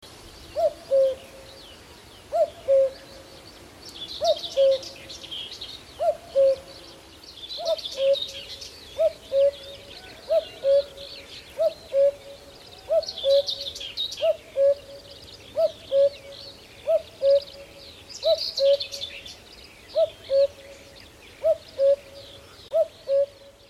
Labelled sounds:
Common Cuckoo (Cuculus canorus)
- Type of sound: song
- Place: Naliboki State Landscape, Belarus
- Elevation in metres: 170